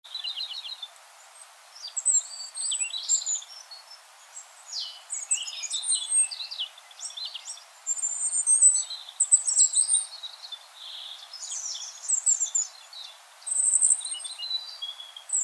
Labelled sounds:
European Robin (Erithacus rubecula)
- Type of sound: alarm call, call, song
- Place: augsburg-siebentischwald-ehem. behringer hof, Germany
- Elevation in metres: 500
- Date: 2017-03-28 14:00